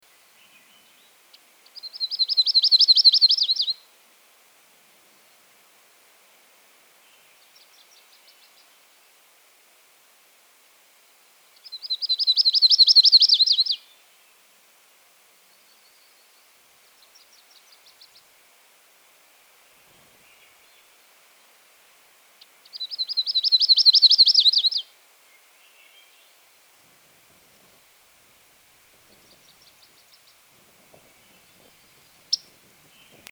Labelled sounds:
Myrtle Warbler (Setophaga coronata)
- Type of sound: song
- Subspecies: hooveri
- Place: Denali Wilderness Within Denali National Park, Denali, Alaska (approx location), United States
- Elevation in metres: 600
- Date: 2015-05-29 13:13
- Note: Different bird to XC353591 and XC353593